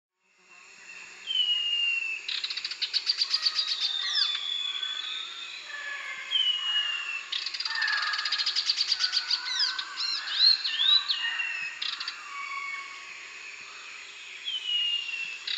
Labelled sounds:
Collared Gnatwren (Microbates collaris)
- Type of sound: chatter
- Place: Mozeskreek area, W Suriname, Suriname
- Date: 2014-03-14 07:30